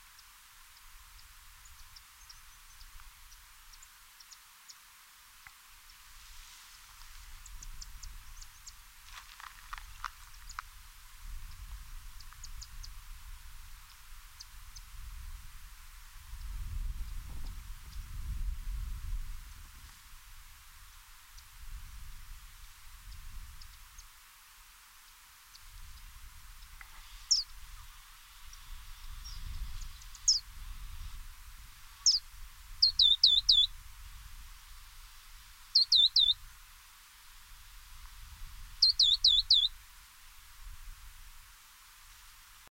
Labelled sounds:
Verdin (Auriparus flaviceps)
- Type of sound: song